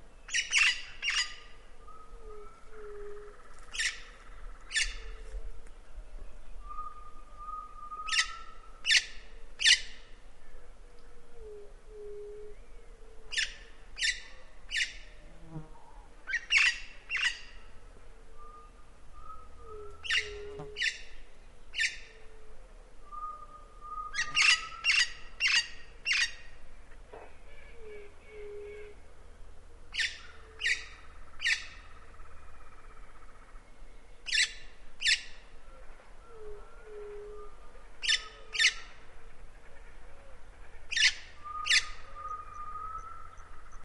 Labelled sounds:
Scaly-headed Parrot (Pionus maximiliani)
- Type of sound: call